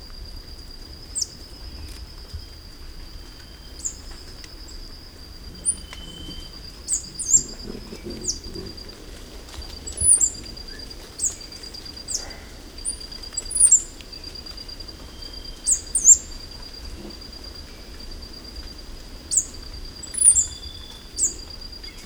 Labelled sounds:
Sierra Nevada Brushfinch (Arremon basilicus)
- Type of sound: call
- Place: El Dorado Lodge, Santa Marta, Magdalena, Colombia
- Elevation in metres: 1900
- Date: 2019-05-31 14:34